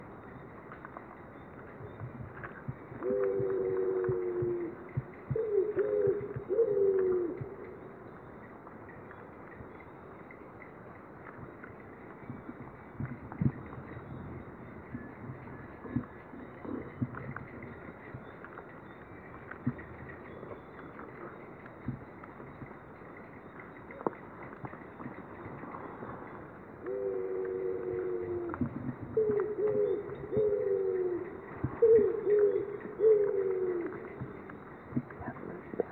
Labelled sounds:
Scaly-naped Pigeon (Patagioenas squamosa)
- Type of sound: song
- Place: Cachote, Barahona, Dominican Republic
- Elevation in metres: 1200
- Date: 2016-03-17 14:30